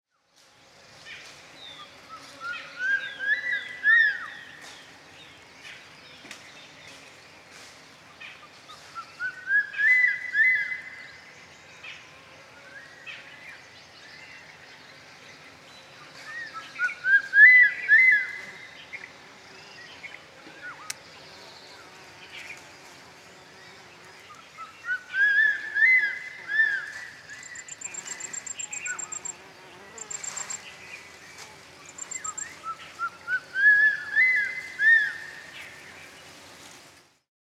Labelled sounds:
Crested Serpent Eagle (Spilornis cheela)
- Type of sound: song
- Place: Bardiya National Park, Bardiya, Lumbini Province, Nepal
- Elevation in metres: 170
- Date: 2023-02-25 10:30